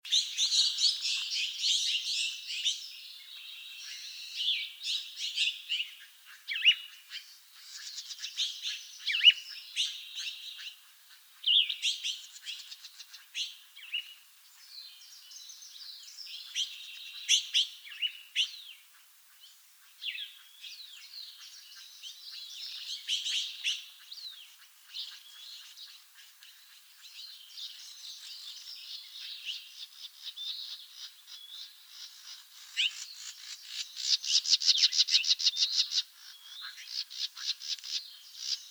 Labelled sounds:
Mexican Jay (Aphelocoma wollweberi)
- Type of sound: call
- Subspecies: arizonae
- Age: adult
- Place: Rucker Canyon, Chiricahua Mountains, United States
- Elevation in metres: 1900
- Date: 2020-06-03 07:47
- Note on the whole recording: flock, perhaps two flocks, moving around in woodland; interval shortened at 2:02, the flock eventually perhaps focusing on my presence